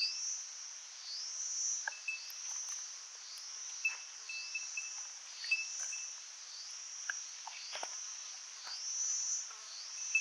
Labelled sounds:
Black-tailed Crake (Zapornia bicolor)
- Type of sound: song